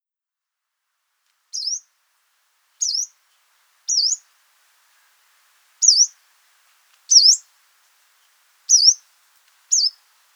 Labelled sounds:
Yellow-browed Warbler (Phylloscopus inornatus)
- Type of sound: call
- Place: Træna, Norway
- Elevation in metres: 0
- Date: 2016-09-22 08:00